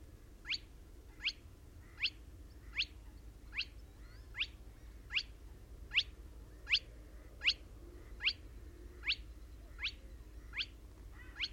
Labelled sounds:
Spotted Crake (Porzana porzana)
- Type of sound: song
- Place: Wicken Fen, Cambridgeshire, England, United Kingdom
- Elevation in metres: 0
- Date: 2014-05-15 22:00
- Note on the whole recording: Selection of a several minute long recording sequence